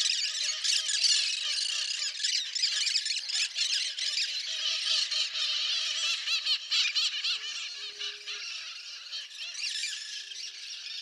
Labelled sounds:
Mitred Parakeet (Psittacara mitratus)
- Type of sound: call